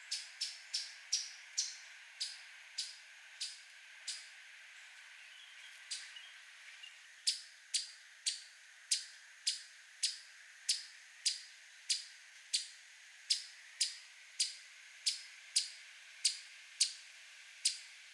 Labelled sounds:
Ovenbird (Seiurus aurocapilla)
- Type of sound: call